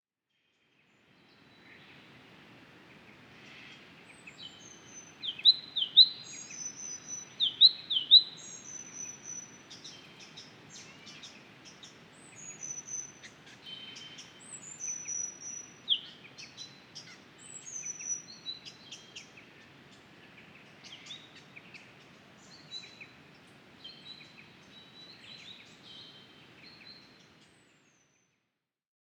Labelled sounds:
Scrubtit (Acanthornis magna)
- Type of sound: call, song
- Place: Mount Field National Park (near Mount Field), Tasmania, Australia
- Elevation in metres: 460
- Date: 2014-11-21 07:30